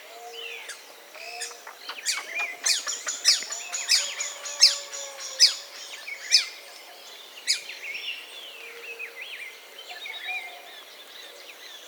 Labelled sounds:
Red-rumped Woodpecker (Veniliornis kirkii)
- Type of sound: song
- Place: Mana Dulce, Cundinamarca, Colombia
- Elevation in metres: 380
- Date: 2020-04-17 08:00